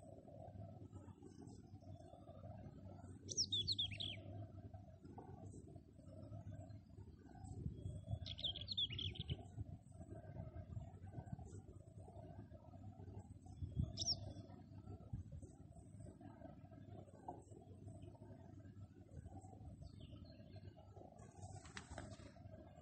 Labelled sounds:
Western Black-eared Wheatear (Oenanthe hispanica)
- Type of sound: song